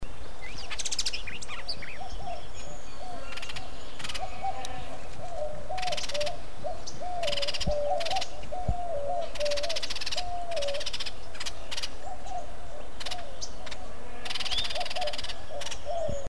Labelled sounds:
Hooded Oriole (Icterus cucullatus)
- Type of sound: song
- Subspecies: trochiloides
- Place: San Isidro, Rio La Purisima, Baja Sur, Mexico
- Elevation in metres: 100
- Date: 2007-03-16 09:20